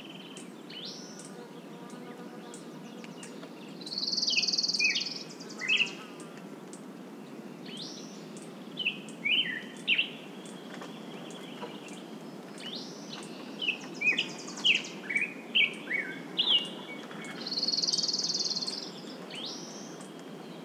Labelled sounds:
Black-headed Grosbeak (Pheucticus melanocephalus)
- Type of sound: song